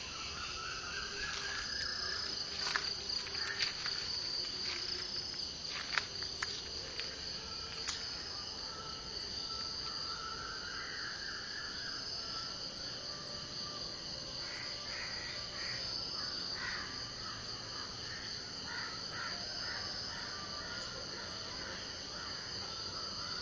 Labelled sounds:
Brown Hawk-Owl (Ninox scutulata)
- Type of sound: call